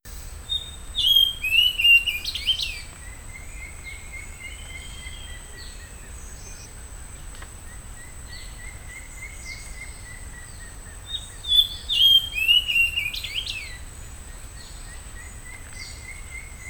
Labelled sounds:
Blue-black Grosbeak (Cyanoloxia cyanoides)
- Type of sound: call, song
- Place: Pipeline Road, Soberania National Park, Panama
- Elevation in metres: 70
- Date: 2017-06-28 08:14